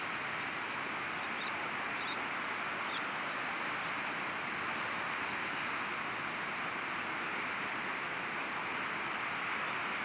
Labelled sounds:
European Rock Pipit (Anthus petrosus)
- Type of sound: flight call
- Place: Île-de-Sein, Finistère, Bretagne, France
- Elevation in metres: 0
- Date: 2019-10-09 09:00